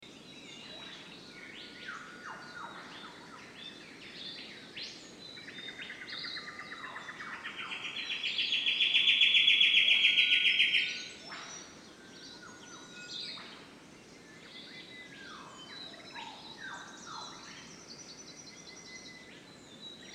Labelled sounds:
Rufous Scrubbird (Atrichornis rufescens)
- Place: Upper Horseshoe Creek, Kyogle Council, New South Wales, Australia
- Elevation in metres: 1100
- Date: 2020-08-31 06:30